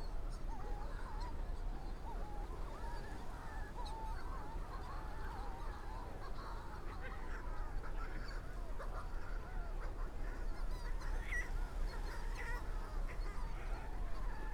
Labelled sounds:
Manx Shearwater (Puffinus puffinus)
- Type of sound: call